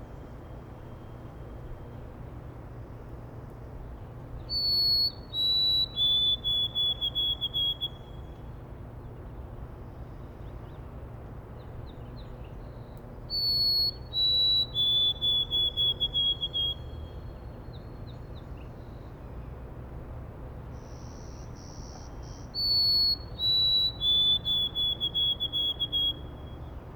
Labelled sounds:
White-throated Sparrow (Zonotrichia albicollis)
- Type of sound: song